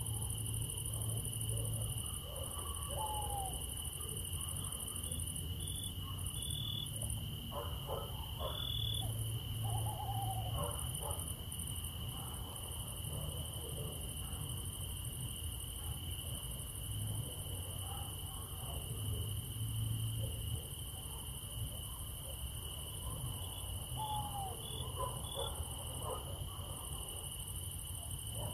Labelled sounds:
Tawny Owl (Strix aluco)
- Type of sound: song